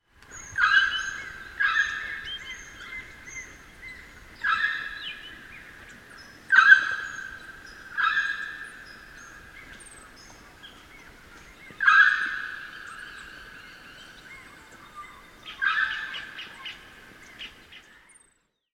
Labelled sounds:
Noisy Friarbird (Philemon corniculatus)
- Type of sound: call
- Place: Warrumbungle National Park, New South Wales, Australia
- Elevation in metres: 460
- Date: 2015-03-31 18:00